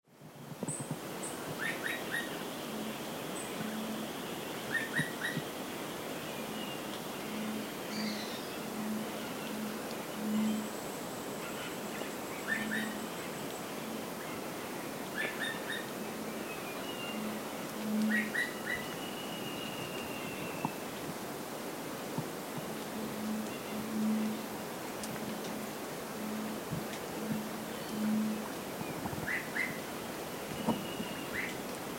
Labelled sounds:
Red-ruffed Fruitcrow (Pyroderus scutatus)
- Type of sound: song
- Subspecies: masoni
- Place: Río Blanco (Parte Alta), Cordillera del Cóndor, Ecuador
- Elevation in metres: 2100
- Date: 2017-09-04 07:30
- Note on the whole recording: Paper - Check List